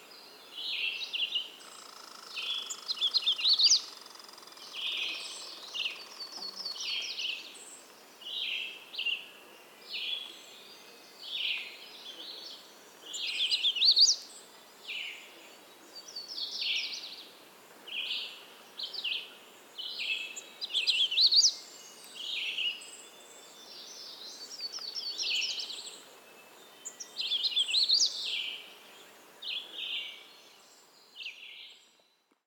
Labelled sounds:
Magnolia Warbler (Setophaga magnolia)
- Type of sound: song